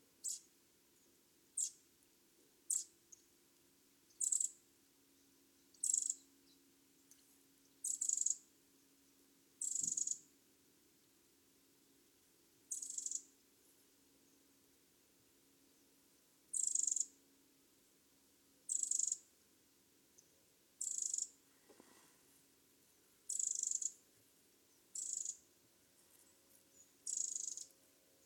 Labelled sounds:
Eurasian Wren (Troglodytes troglodytes)
- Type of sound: alarm call, call
- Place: Saint-Lucien, Yvelines, Île-de-France, France
- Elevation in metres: 150
- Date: 2022-01-18 16:30